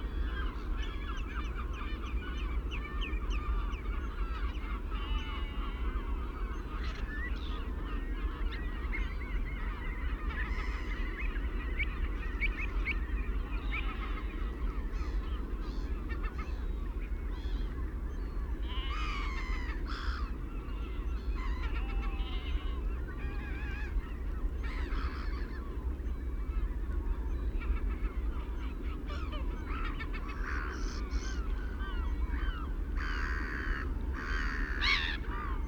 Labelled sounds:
Black-headed Gull (Chroicocephalus ridibundus)